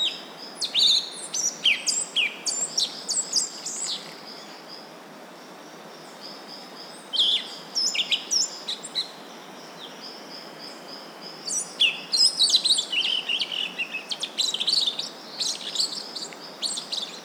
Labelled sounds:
Yellow-legged Thrush (Turdus flavipes)
- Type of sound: song